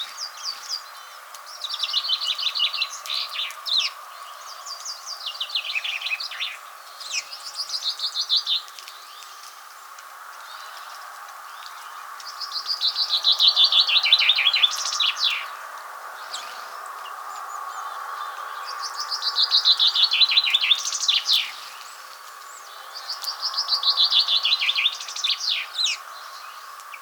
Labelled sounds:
Common Chaffinch (Fringilla coelebs)
- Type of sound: song